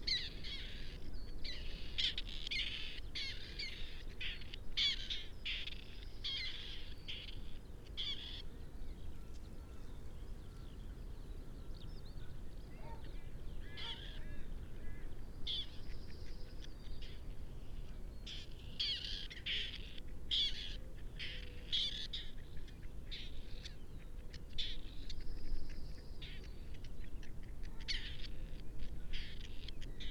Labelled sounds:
Grey Partridge (Perdix perdix)